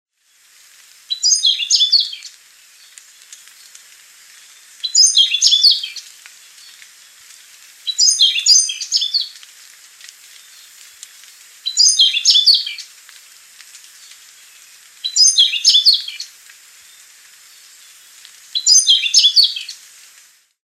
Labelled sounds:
Orange-billed Nightingale-Thrush (Catharus aurantiirostris)
- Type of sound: song
- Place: Yacambu NP, Lara, Venezuela
- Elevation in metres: 1300
- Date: 1993-05-15
- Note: ID certainty 100%. (Archiv. tape 4 side A track 19 seq. A)